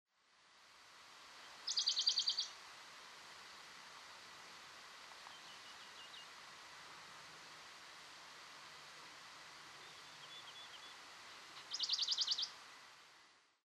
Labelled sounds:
Western Bonelli's Warbler (Phylloscopus bonelli)
- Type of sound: song
- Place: Saint-Vallier-de-Thiey, Alpes-Maritimes, Provence-Alpes-Côte d'Azur, France
- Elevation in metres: 1100
- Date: 2011-04-16 09:58
- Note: filtering soundforge, perched on a pine with 5m of the ground